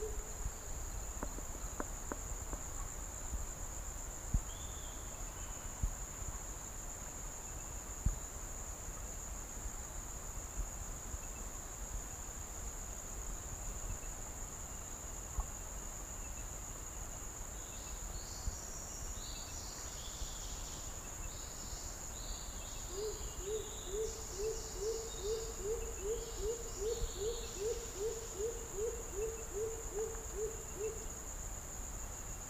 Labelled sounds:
Lemon Dove (Columba larvata)
- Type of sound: song